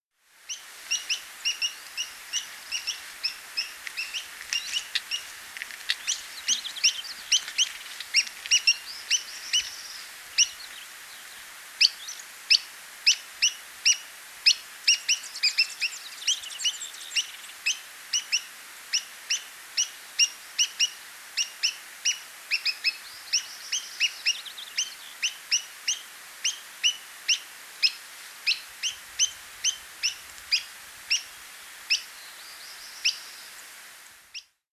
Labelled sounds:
Creamy-crested Spinetail (Cranioleuca albicapilla)
- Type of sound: call
- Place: Peñas, Cuzco, Peru
- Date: 2009-08-01 13:00
- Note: ID certainty 90%. (Archiv. tape 547 side A track 146 seq. A)